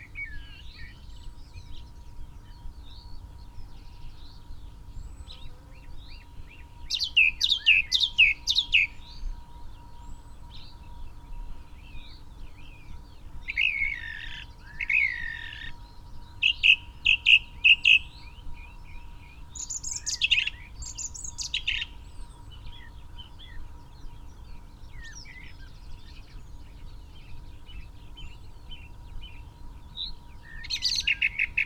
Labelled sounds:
Song Thrush (Turdus philomelos)
- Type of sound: song